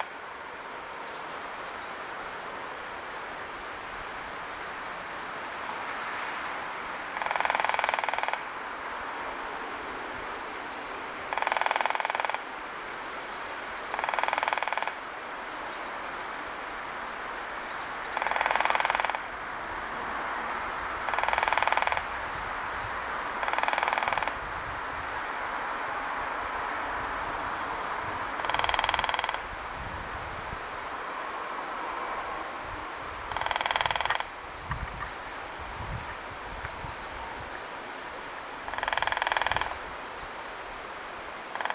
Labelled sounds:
Lesser Spotted Woodpecker (Dryobates minor)
- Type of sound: drumming